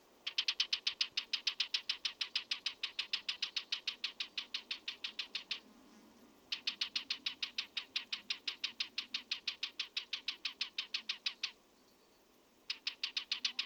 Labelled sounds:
Barred Warbler (Curruca nisoria)
- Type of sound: alarm call
- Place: Türju, Saaremaa Parish, Saare maakond, Estonia
- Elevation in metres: 0
- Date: 2020-07-10 10:00